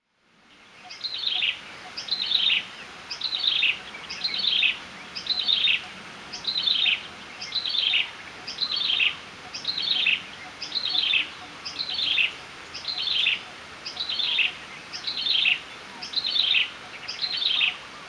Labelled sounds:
Yellow-bellied Prinia (Prinia flaviventris)
- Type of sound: song
- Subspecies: rafflesi
- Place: Kuala Selangor, Selangor., Malaysia
- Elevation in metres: 10
- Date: 2017-01-15 10:37